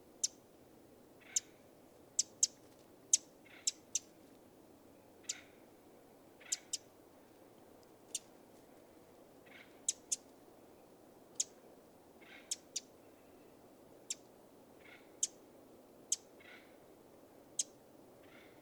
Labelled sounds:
Pacific Wren (Troglodytes pacificus)
- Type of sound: call